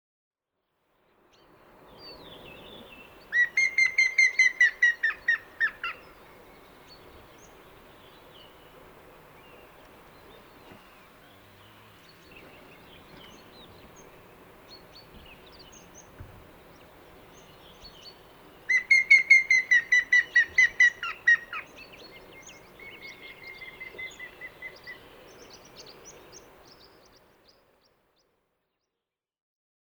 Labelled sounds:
Grey-headed Woodpecker (Picus canus)
- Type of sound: call
- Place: Stange, Hedmark, Norway
- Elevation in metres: 260
- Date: 2014-04-26 09:00